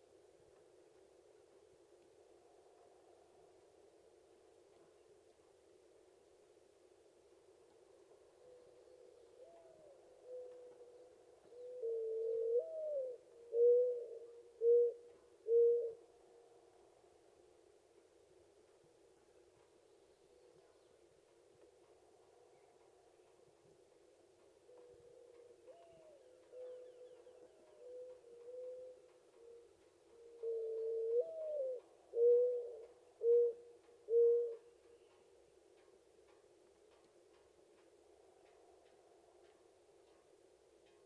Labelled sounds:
Mourning Dove (Zenaida macroura)
- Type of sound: song